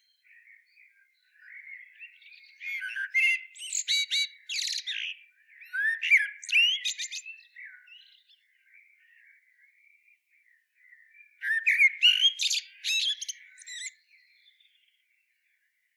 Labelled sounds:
Common Blackbird (Turdus merula)
- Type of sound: song